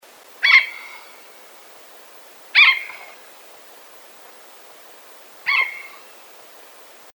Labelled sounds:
Yellow-eared Parrot (Ognorhynchus icterotis)
- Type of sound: flight call
- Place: RNA Loro Orejiamarillo, Jardín, Antioquia, Colombia
- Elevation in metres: 2900
- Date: 2013-03-26